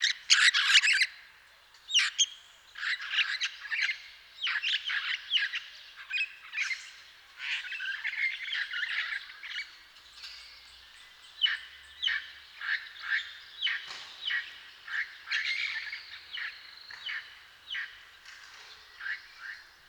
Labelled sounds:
Red-lored Amazon (Amazona autumnalis)
- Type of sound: call
- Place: MEX, Oax, oaxaca Jardin Botanico, Mexico
- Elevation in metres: 1600
- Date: 2020-05-31 08:00